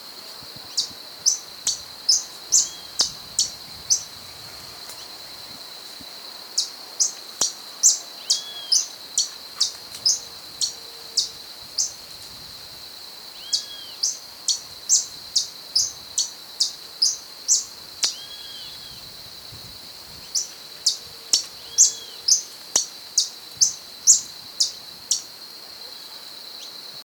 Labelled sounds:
White-vented Violetear (Colibri serrirostris)
- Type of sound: song